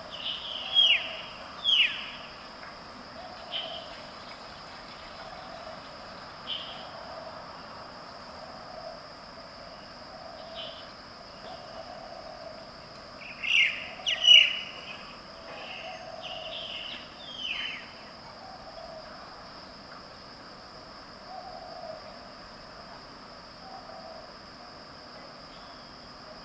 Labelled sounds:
Crested Myna (Acridotheres cristatellus)